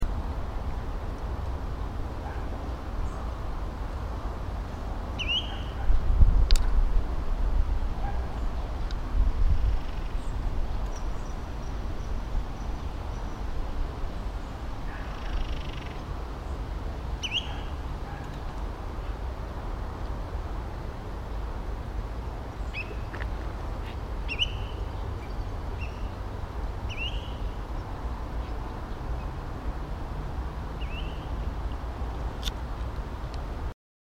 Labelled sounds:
Spotted Redshank (Tringa erythropus)
- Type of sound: call
- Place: Plaiaundi, Irun, Gipuzkoa, Euskadi, Spain
- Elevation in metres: 0
- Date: 2015-08-29 12:30